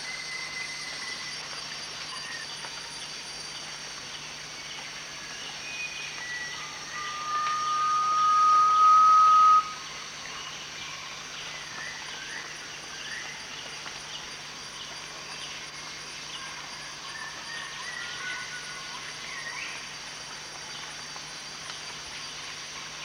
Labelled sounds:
Black-crowned Pitta (Erythropitta ussheri)
- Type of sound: song